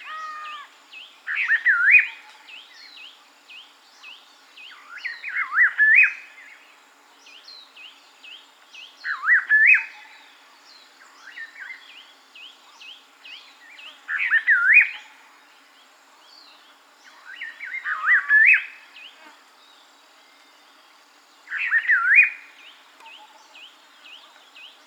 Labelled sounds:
Silver-eared Laughingthrush (Trochalopteron melanostigma)
- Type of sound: song